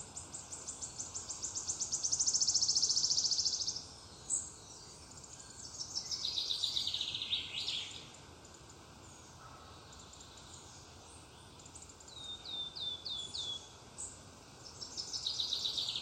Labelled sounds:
Wood Warbler (Phylloscopus sibilatrix)
- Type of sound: song